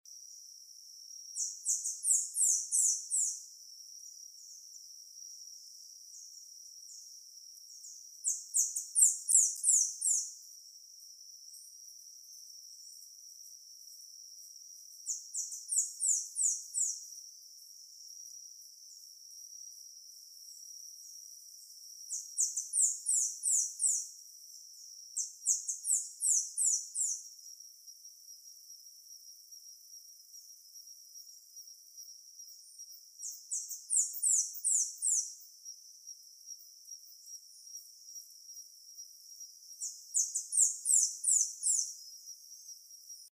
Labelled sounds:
Saffron-billed Sparrow (Arremon flavirostris)
- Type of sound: song
- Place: Congonhas, Minas Gerais state, Brazil
- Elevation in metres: 1
- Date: 2009-11-14 17:48